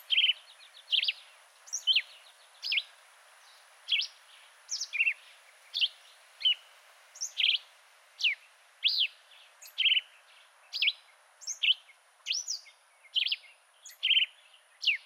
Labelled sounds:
Yellow-green Vireo (Vireo flavoviridis)
- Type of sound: song